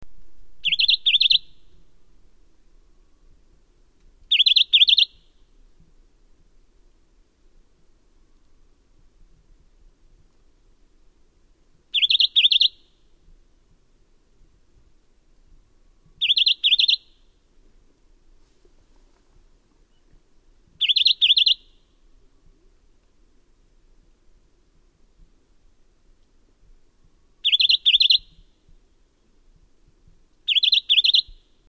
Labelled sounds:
Mishmi Wren-Babbler (Spelaeornis badeigularis)
- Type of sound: song
- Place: Mayodia Pass, Arunachal Pradesh, India
- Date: 2006-03-15